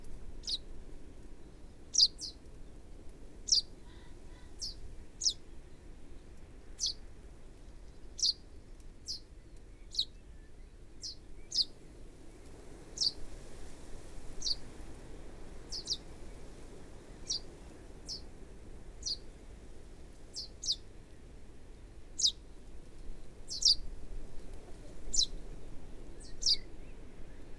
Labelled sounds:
Common Chaffinch (Fringilla coelebs)
- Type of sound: call
- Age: juvenile
- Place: Ryedale District (near West Lutton), North Yorkshire, England, United Kingdom
- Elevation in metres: 100
- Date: 2015-06-07 07:57
- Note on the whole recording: Chaffinch fledgling calls ... not filtered ... parabolic ... windy